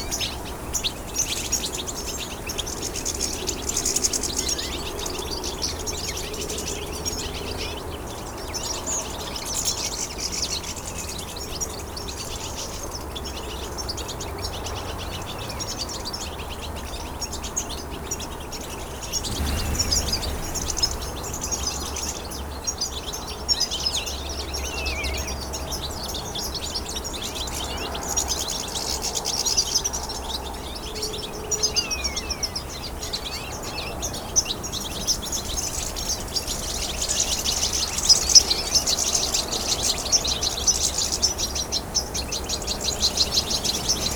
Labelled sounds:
European Goldfinch (Carduelis carduelis)
- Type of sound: call